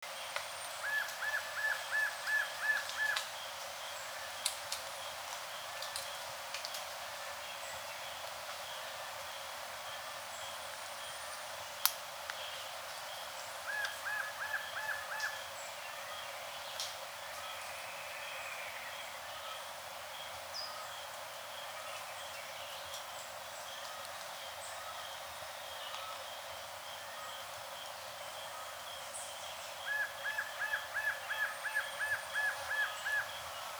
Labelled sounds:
Variable Antshrike (Thamnophilus caerulescens)
- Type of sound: song
- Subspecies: cearensis
- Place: PE-035 (near Itapissuma), Itapissuma, Pernambuco, Brazil
- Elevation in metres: 10
- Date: 2020-10-17 14:30